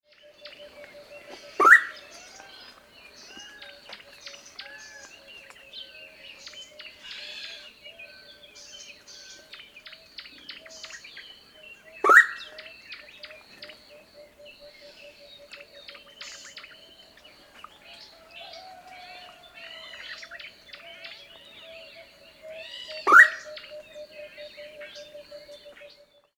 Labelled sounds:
African Pitta (Pitta angolensis)
- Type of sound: call, song
- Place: Gwabi River Lodge, Kafue River, Zambia
- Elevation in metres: 380
- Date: 2021-12-24